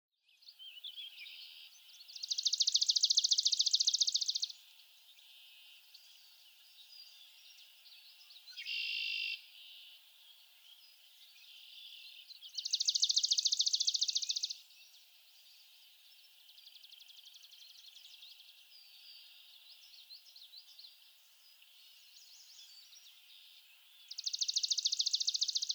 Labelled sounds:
Swamp Sparrow (Melospiza georgiana)
- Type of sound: song
- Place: Bolton Flats Wildlife Management Area, Massachusetts, United States
- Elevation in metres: 70
- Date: 2012-05-16 14:29